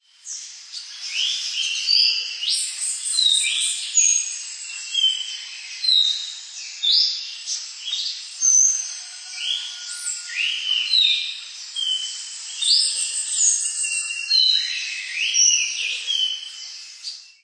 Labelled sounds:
Philippine Leaf Warbler (Phylloscopus olivaceus)
- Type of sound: song
- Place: Mount Apo, Davao City, Davao del Sur, Davao Region, Philippines
- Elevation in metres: 1500
- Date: 2014-03-03 08:30